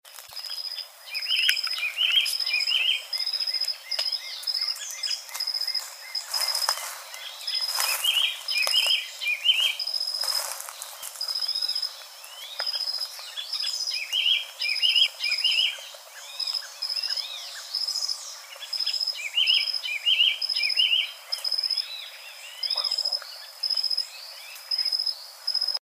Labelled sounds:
Grey-eyed Greenlet (Hylophilus amaurocephalus)
- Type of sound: song
- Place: RPPN Vale dos Ipês, Cláudio, Minas Gerais, Brazil
- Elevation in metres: 800
- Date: 2021-01-10 10:00